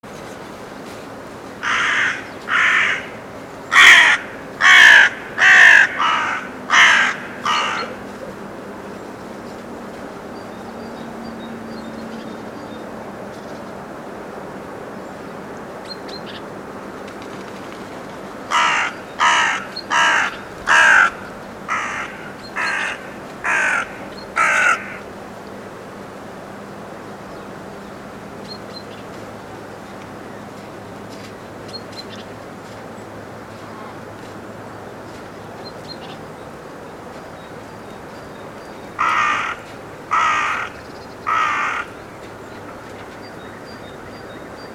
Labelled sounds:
Hooded Crow (Corvus cornix)
- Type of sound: alarm for one person
- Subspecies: cornix
- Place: Cheboksary, gorod Cheboksary, Республика Чувашская - Чувашия, Russian Federation
- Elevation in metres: 190
- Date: 2015-02-22 10:00